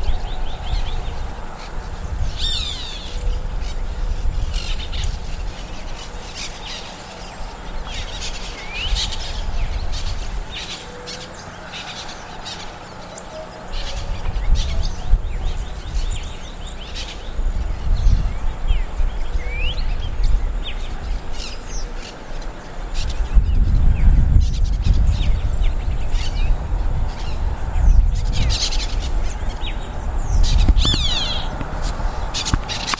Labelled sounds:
Roadside Hawk (Rupornis magnirostris)
- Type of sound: call